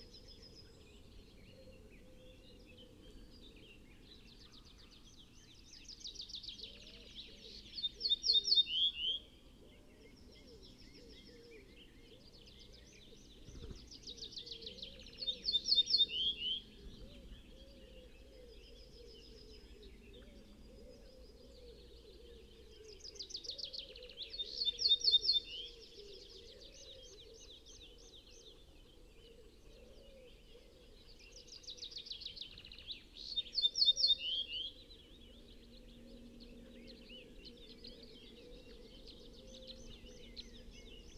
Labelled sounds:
Ortolan Bunting (Emberiza hortulana)
- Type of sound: song